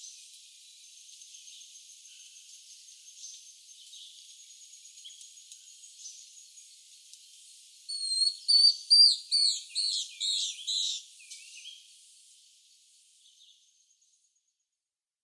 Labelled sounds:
Scaled Antbird (Drymophila squamata)
- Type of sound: song